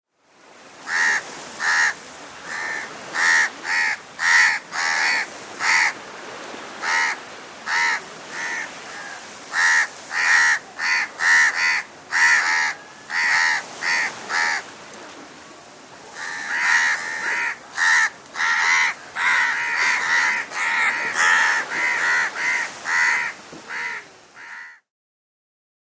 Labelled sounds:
House Crow (Corvus splendens)
- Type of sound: call
- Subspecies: maledivicus
- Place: Baa Atoll, North Province, Maldives
- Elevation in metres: 0
- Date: 2012-10-01 18:00
- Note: flock of 10 crows gathered on coral beach